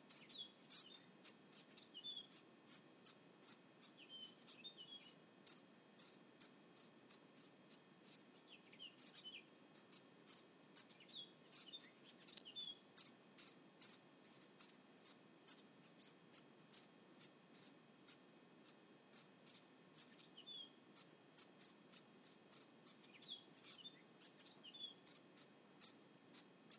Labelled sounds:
Mountain Tailorbird (Phyllergates cucullatus)